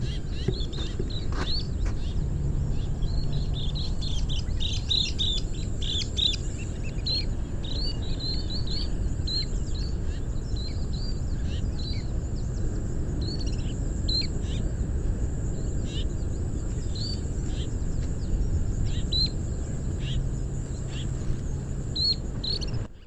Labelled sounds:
Least Sandpiper (Calidris minutilla)
- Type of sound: call
- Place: Barra De Navidad, Santa María Colotepec, Oaxaca, Mexico
- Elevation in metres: 0
- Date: 2022-08-09 18:44